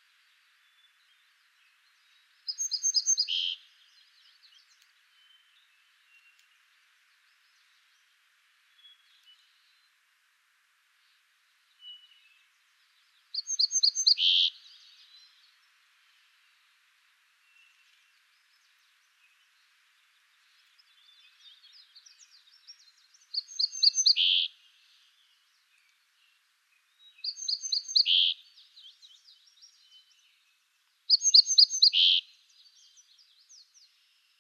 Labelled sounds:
Yellow-eyed Junco (Junco phaeonotus)
- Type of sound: song